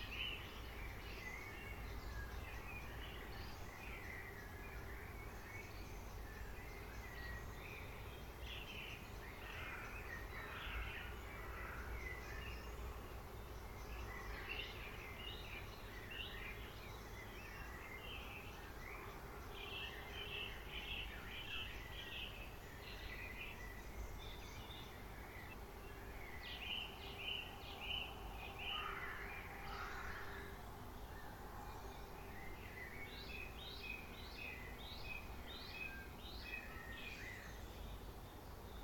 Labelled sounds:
Song Thrush (Turdus philomelos)
- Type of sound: song